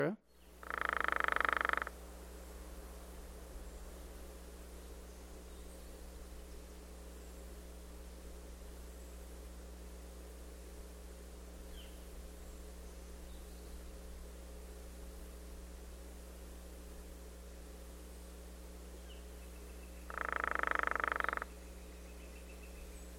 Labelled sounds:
Red-breasted Sapsucker (Sphyrapicus ruber)
- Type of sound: drumming
- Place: Orcas Island (near Eastsound), San Juan County, Washington, United States
- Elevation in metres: 40
- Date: 1984-03-13 10:00